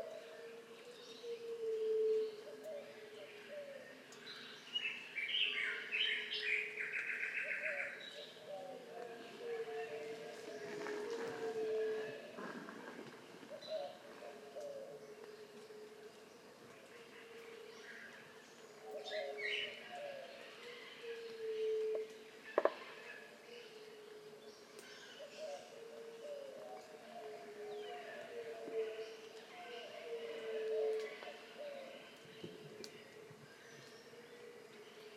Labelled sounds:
Pale-billed Woodpecker (Campephilus guatemalensis)